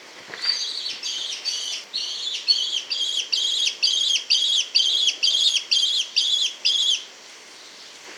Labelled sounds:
Lesser Kestrel (Falco naumanni)
- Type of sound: begging call, call
- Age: juvenile
- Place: Saint-Pons-de-Mauchiens, Hérault, Occitanie, France
- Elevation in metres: 90
- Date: 2017-07-02 09:00